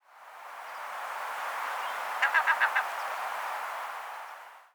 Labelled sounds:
Kelp Gull (Larus dominicanus)
- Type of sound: call
- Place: Humedal de Mantagua, Valparaiso, Región de Valparaíso, Chile
- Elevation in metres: 10
- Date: 2022-04-09 15:30
- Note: 220409_001 - Gaviota dominacana - Low Call.wav